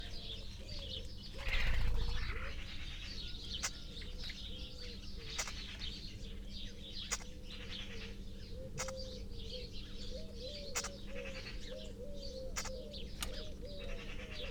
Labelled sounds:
Common Starling (Sturnus vulgaris)
- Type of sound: call, flight call, song, wing beats
- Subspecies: vulgaris
- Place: Ryedale District (near Helperthorpe), North Yorkshire, England, United Kingdom
- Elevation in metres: 80
- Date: 2019-08-07 05:30